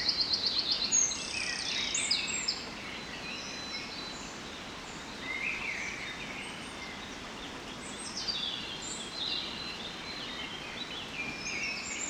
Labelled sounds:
Eurasian Wren (Troglodytes troglodytes)
- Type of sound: song